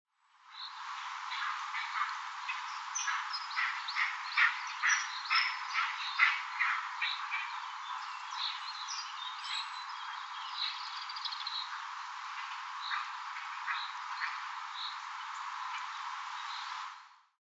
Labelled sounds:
Eastern Imperial Eagle (Aquila heliaca)
- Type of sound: flight call
- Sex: female, male
- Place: Košický kraj, Slovakia
- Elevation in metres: 200
- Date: 2019-04-17 12:00
- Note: Male and female drive away the Booted Eagle very strong wind